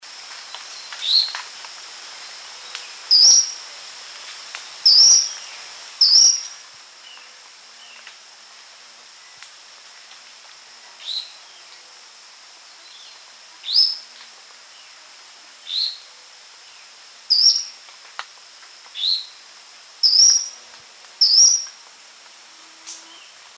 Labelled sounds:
Olive-faced Flatbill (Tolmomyias viridiceps)
- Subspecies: viridiceps
- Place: Finca La Pradera, Parroquia Remolinos, Municipio Puerto Lopez, Meta, Colombia
- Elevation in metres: 400
- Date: 2000-04-17 07:00